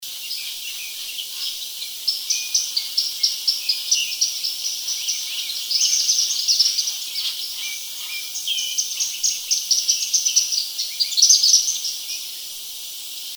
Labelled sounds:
Sick's Swift (Chaetura meridionalis)
- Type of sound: song
- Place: Itatiaia, Itatiaia, Rio de Janeiro, Brazil
- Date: 2007-09-20